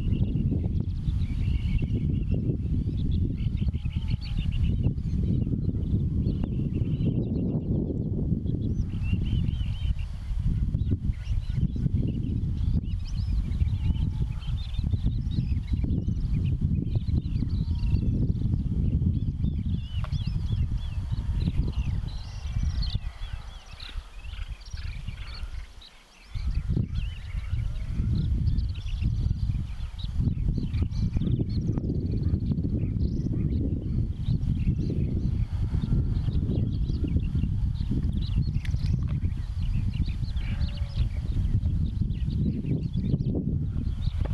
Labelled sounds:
Melodious Lark (Mirafra cheniana)
- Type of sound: song
- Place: Vlakfontein grassland on Jroad, Jagersfontein, Free State, South Africa
- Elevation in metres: 1300
- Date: 2019-02-09 07:30